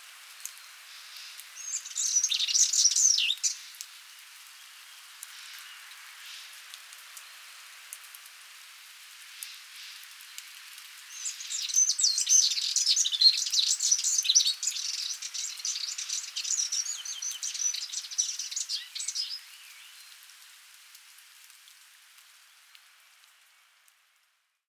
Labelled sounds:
Moltoni's Warbler (Curruca subalpina)
- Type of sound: song